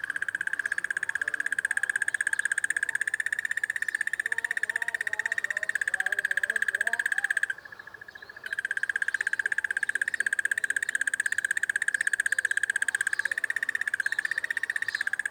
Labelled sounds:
Crested Barbet (Trachyphonus vaillantii)
- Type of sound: song